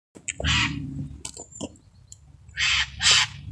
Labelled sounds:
Eurasian Jay (Garrulus glandarius)
- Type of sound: call
- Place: Odorheiu Secuiesc, Municipiul Odorheiu Secuiesc, Județul Harghita, Romania
- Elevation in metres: 503
- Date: 2021-12-04 11:50